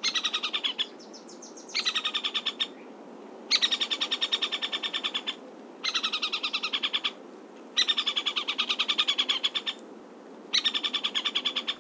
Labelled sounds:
Hairy Woodpecker (Leuconotopicus villosus)
- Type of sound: call